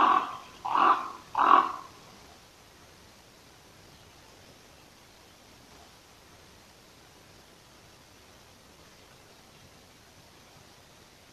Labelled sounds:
Northern Raven (Corvus corax)
- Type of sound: call